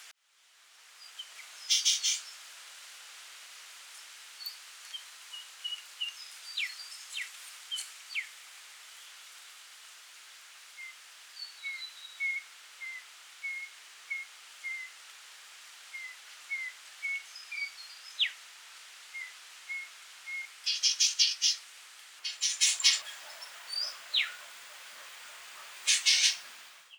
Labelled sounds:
Eastern Yellow Robin (Eopsaltria australis)
- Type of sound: subsong
- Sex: male
- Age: adult
- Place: Finch Hatton Gorge (near Finch Hatton), Mackay Regional, Queensland, Australia
- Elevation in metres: 200
- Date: 2019-12-17 13:28
- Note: An adult male perched about a meter from the ground in garden foliage. Not giving a full song but uttering short grunts and warble sounds. It was a very warm day and bird activity was at it lowest. High pass filter applied to reduce water pump humming